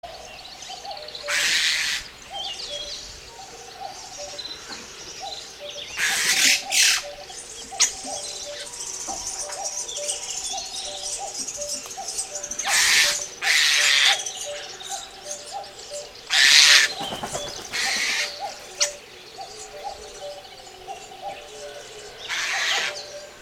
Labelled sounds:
White-cheeked Starling (Spodiopsar cineraceus)
- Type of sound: alarm call
- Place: Spasskiy rayon, Primorskiy kray, Russian Federation
- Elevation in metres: 80
- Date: 2015-05-25 09:00